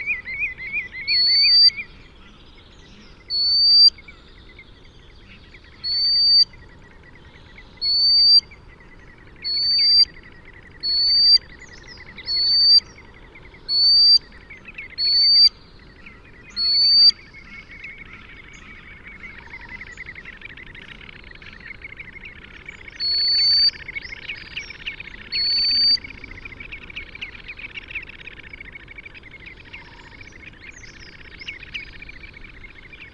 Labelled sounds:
Common Sandpiper (Actitis hypoleucos)